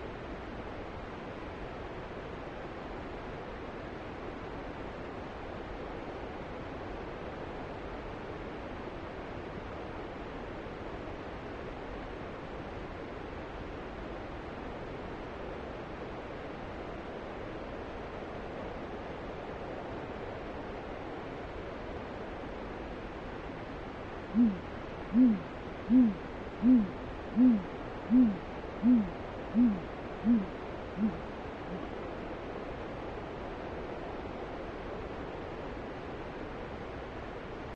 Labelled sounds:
Great Grey Owl (Strix nebulosa)
- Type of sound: song